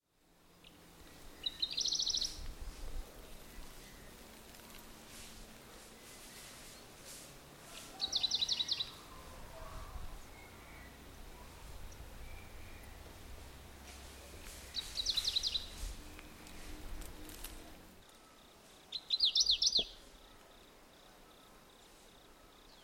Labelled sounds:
Grey-crowned Warbler (Phylloscopus tephrocephalus)
- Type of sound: song
- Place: Kanpetlet, Mindat, Chin State, Myanmar
- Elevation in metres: 1800
- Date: 2016-03-29 17:30
- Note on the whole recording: Same bird as that calling in XC314173. Singing at dusk whilst moving about in low bushes on forest edge